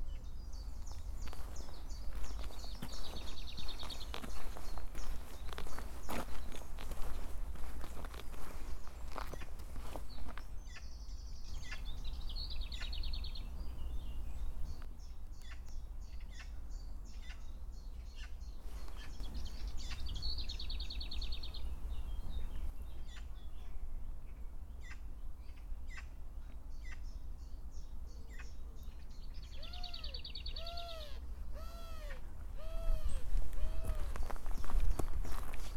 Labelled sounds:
Lesser Whitethroat (Curruca curruca)
- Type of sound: song